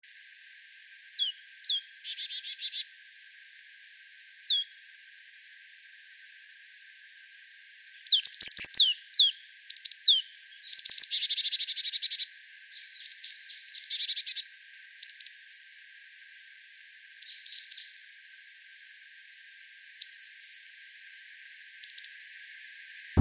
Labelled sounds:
Marsh Tit (Poecile palustris)
- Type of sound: call
- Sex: female, male
- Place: Cheboksary, gorod Cheboksary, Республика Чувашская - Чувашия, Russian Federation
- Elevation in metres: 190
- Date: 2014-03-27 15:30
- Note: Евтух Г.Ю., Редькин Я.А. 2018. Европейские расы черноголовой гаички фауны России и сопредельных регионов // 1-й Всероссийский орнитол. конгресс: Тез. докл. Тверь: 103